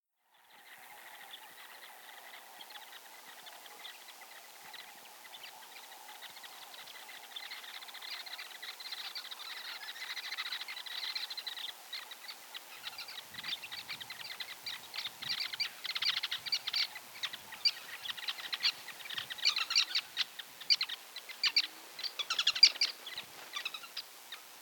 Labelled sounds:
Sociable Weaver (Philetairus socius)
- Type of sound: alarm call, call, flight call
- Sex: female, male
- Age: adult
- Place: Benfontein Nature Reserve, Lejweleputswa, Free State, South Africa
- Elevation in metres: 1200
- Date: 1996-04-29 08:20
- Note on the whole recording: A flock of birds approaching and arriving at their colonial nest mass in a large camelthorn tree (Vachelia erioloba) in open thornveld savanna. Soon after arriving, a number of short, sharp alarm calls were uttered. Original analogue recording digitized; modified slightly, using high pass filtering, as well as slight amplification